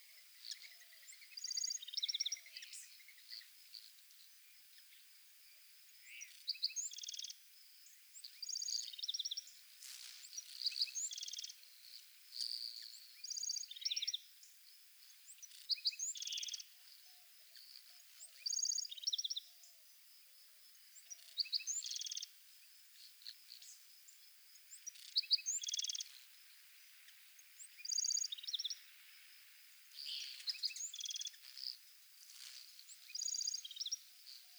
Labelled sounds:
Black-throated Sparrow (Amphispiza bilineata)
- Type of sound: song